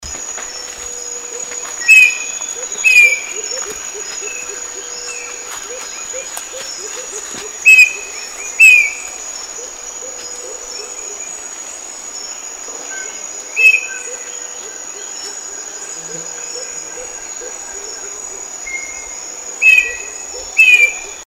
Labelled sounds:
Chestnut-backed Antbird (Poliocrania exsul)
- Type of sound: song
- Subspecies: occidentalis
- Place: Bosque del Rio Tigre Lodge, Osa Peninsula, Costa Rica
- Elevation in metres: 130
- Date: 2014-01-22 08:00